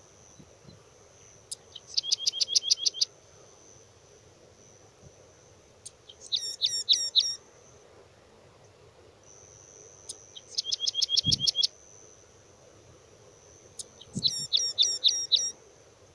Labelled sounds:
Grass Wren (Cistothorus platensis)
- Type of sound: song